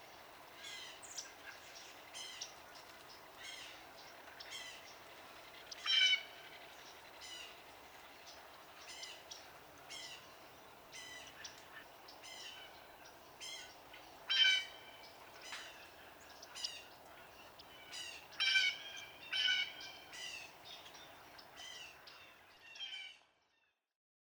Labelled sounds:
Blue Jay (Cyanocitta cristata)
- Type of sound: call